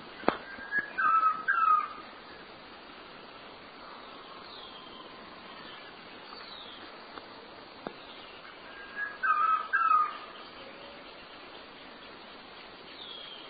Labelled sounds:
Chestnut-crowned Antpitta (Grallaria ruficapilla)
- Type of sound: song